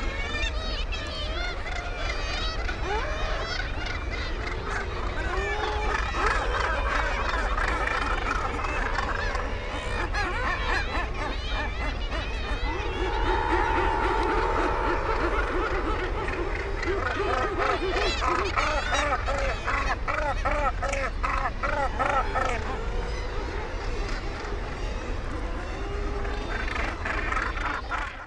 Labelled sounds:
Northern Gannet (Morus bassanus)
- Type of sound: call